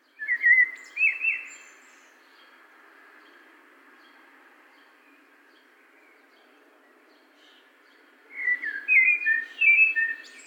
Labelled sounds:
Common Blackbird (Turdus merula)